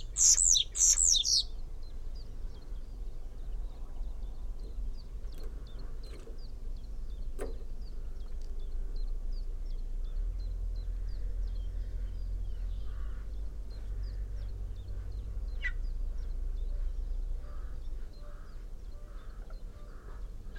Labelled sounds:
Common Starling (Sturnus vulgaris)